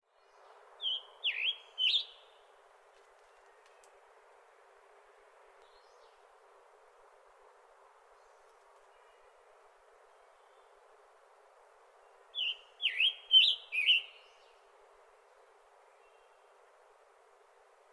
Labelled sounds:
Scarlet Tanager (Piranga olivacea)
- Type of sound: song
- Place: Sewanee, Franklin County, Tennessee, United States
- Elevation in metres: 580
- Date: 2007-05-01 18:48
- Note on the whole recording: After playback. Intervals shortened